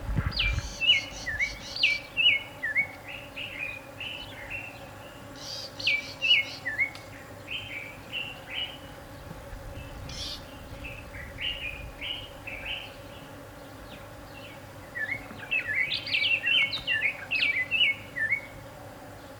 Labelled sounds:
Spotted Palm Thrush (Cichladusa guttata)
- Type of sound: song
- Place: KIA Lodge, Kilimanjaro, Tanzania
- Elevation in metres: 900
- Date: 2017-02-06 06:15